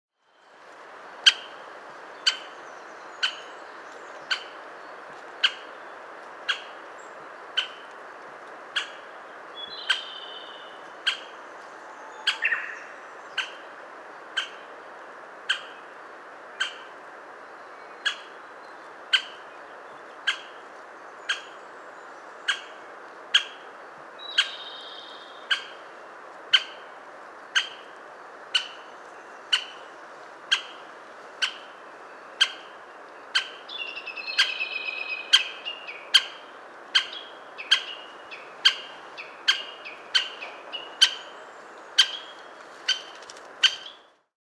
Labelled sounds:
White-backed Woodpecker (Dendrocopos leucotos)
- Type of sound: call
- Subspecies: subcirris
- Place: Oketo Lake forest, Hokkaido, Japan
- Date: 2015-06-01 16:30